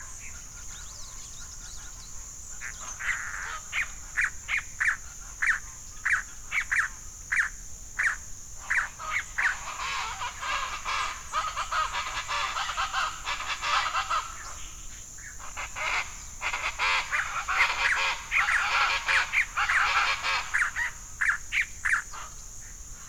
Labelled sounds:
Mato Grosso Antbird (Cercomacra melanaria)